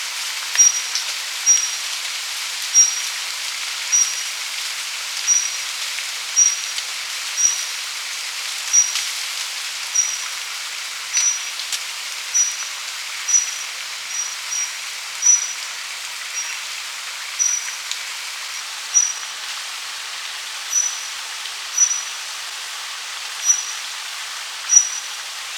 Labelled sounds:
Slaty-backed Forktail (Enicurus schistaceus)
- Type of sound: call
- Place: Chiang Mai, Amphoe Mueang Chiang Mai, Chang Wat Chiang Mai, Thailand
- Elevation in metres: 1000
- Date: 1983-02-22 10:00